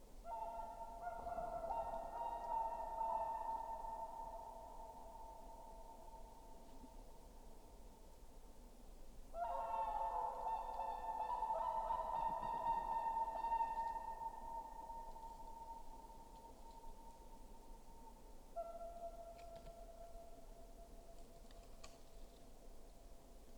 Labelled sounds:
Whooper Swan (Cygnus cygnus)
- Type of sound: flight call